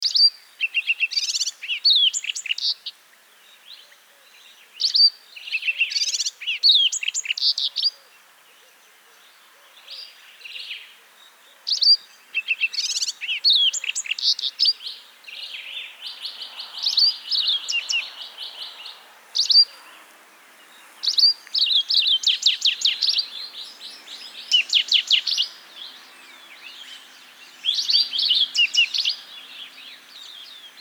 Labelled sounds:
Streaky-headed Seedeater (Crithagra gularis)
- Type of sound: song
- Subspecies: humilis
- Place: Ebb & Flo area, Wilderness National Park, South Cape DC, Western Cape, South Africa
- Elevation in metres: 20
- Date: 2019-11-16 17:25